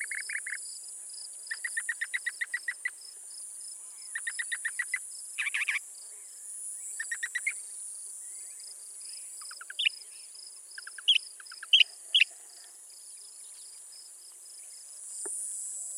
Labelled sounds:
Northern Mockingbird (Mimus polyglottos)
- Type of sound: song